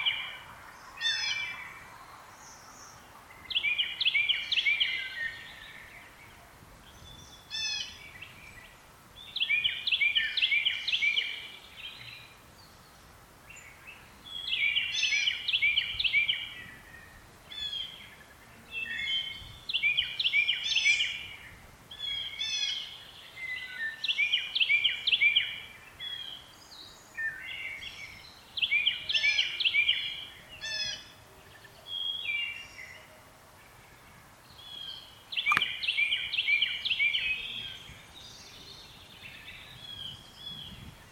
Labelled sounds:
Carolina Wren (Thryothorus ludovicianus)
- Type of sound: song